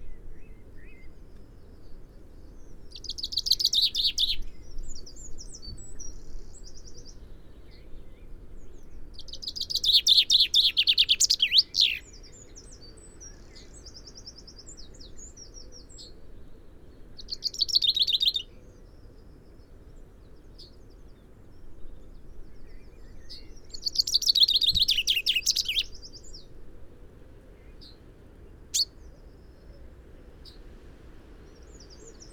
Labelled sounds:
Common Chaffinch (Fringilla coelebs)
- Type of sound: song